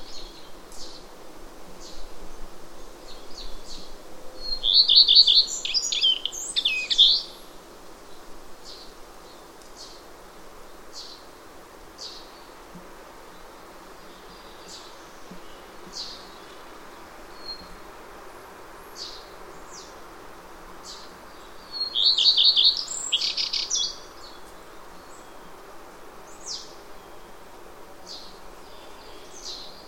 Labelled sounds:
Common Redstart (Phoenicurus phoenicurus)